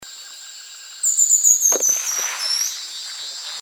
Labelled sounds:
Hook-billed Hermit (Glaucis dohrnii)
- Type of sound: call
- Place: RPPN Estação Veracel, Porto Seguro, Bahia, Brazil
- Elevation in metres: 90
- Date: 2013-01-29 08:00
- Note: Calls in response to playback from a bird flying past in dense understory of short-stature white sand forest